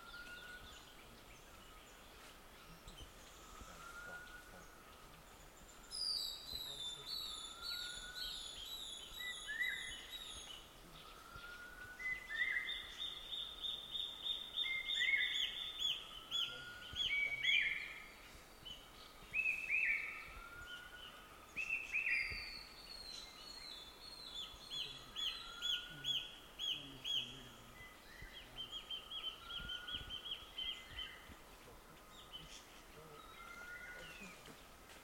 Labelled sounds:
Himalayan Cutia (Cutia nipalensis)